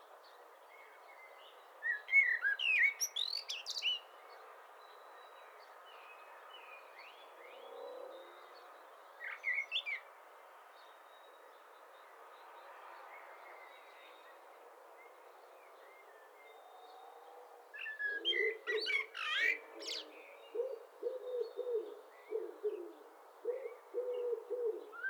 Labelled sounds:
Common Blackbird (Turdus merula)
- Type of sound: song